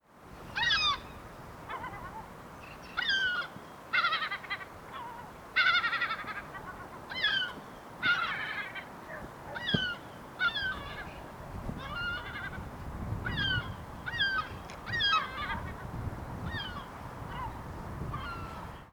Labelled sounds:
Yellow-legged Gull (Larus michahellis)
- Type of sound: flight call
- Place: Santa Maria (near Tavira), Tavira, Faro, Portugal
- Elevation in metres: 0
- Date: 2019-11-20 17:25